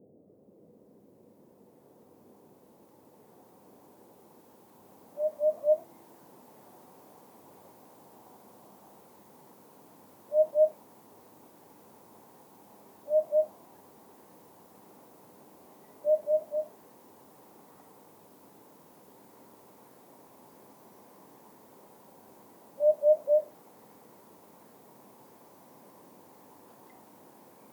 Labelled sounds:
Eurasian Hoopoe (Upupa epops)
- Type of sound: song
- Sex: male
- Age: adult
- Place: Hengelo, Bronckhorst, Gelderland, Netherlands
- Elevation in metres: 10
- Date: 2020-05-30 11:17